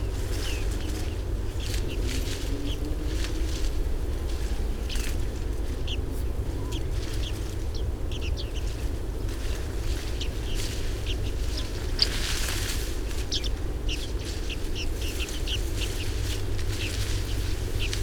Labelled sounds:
Bearded Reedling (Panurus biarmicus)
- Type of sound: call